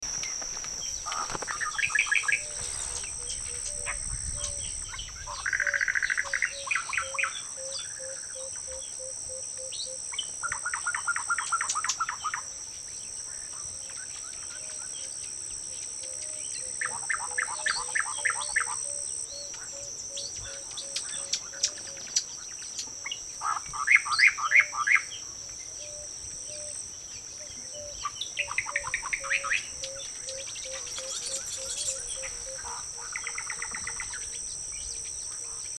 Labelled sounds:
Greater Swamp Warbler (Acrocephalus rufescens)
- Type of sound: song
- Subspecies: ansorgei
- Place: Lake Kanyaboli, Siaya, Kenya
- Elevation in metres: 1100
- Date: 2020-03-04 09:00